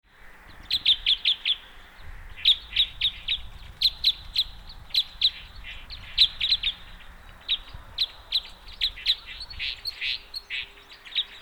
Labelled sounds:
Red Crossbill (Loxia curvirostra)
- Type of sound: alarm call, flight call, song
- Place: Gmina Lipowiec Kościelny, mławski, mazowieckie, Poland
- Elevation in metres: 180
- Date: 2014-02-14 11:30